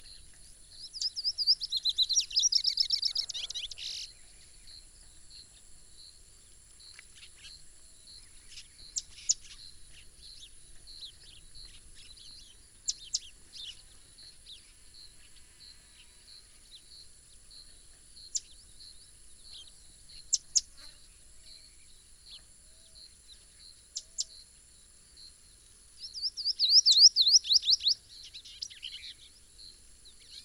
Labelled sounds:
Cinnamon-rumped Seedeater (Sporophila torqueola)
- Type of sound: song
- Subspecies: atriceps
- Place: Privanzas Los Mochis Ahome, Sinaloa, Mexico
- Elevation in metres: 10
- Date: 2019-08-03 08:30